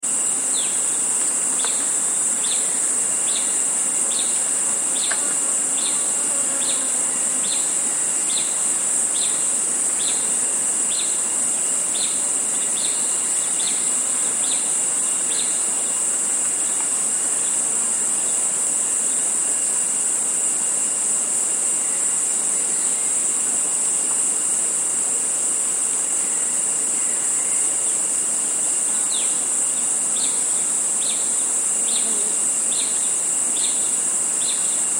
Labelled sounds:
Least Honeyguide (Indicator exilis)
- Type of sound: song
- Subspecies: exilis
- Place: Bobiri Butterfly Reserve, Ghana
- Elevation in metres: 220
- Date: 2014-03-07 10:00
- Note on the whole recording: different individual than XC169684, singing just 100m further